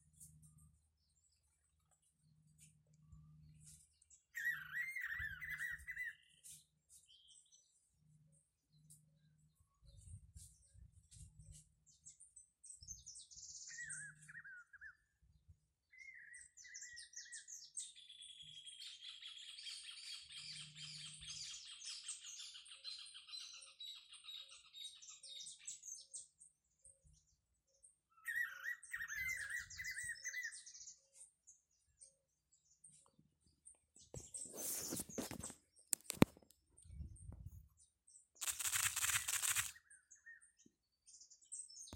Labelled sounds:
Caatinga Puffbird (Nystalus maculatus)
- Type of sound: duet